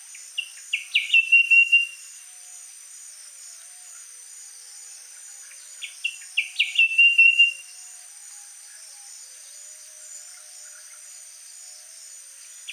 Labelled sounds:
Puvel's Illadopsis (Illadopsis puveli)
- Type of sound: call